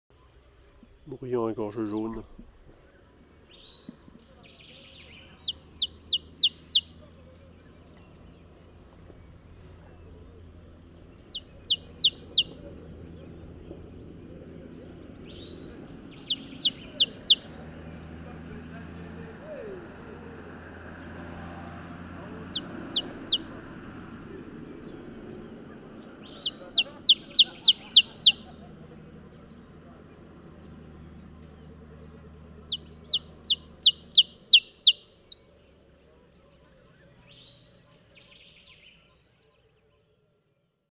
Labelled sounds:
Golden-breasted Bunting (Emberiza flaviventris)
- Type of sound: song
- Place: Hhohho, Swaziland
- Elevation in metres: 1500
- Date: 2006-02-28